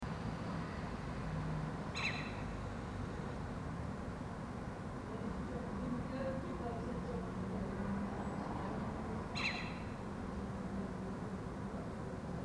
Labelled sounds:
Tawny Owl (Strix aluco)
- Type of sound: call
- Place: Istanbul, Darussafaka, Maslak, Turkey
- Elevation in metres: 20
- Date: 2013-10-26 00:30
- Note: Second and so far last hearing of the species in the area. First one was XC244472